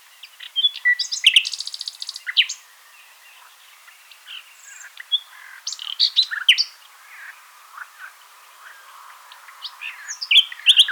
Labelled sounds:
Common Nightingale (Luscinia megarhynchos)
- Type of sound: song